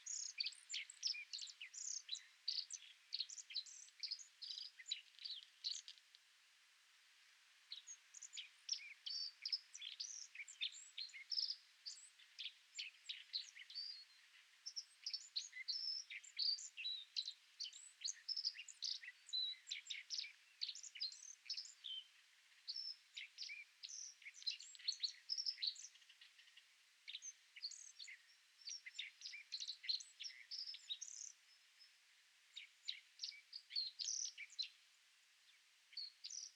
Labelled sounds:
Black-faced Bunting (Emberiza spodocephala)
- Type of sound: song